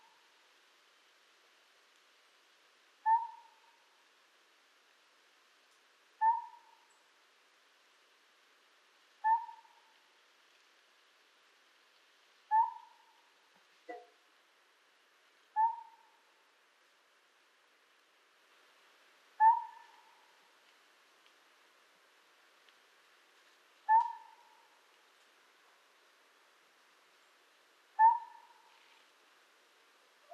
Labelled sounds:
Blue-throated Motmot (Aspatha gularis)
- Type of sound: call